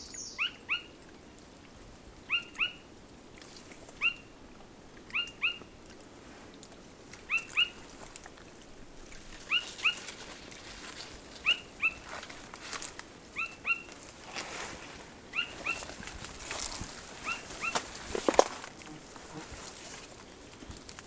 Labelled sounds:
Blackish Tapaculo (Scytalopus latrans)
- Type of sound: song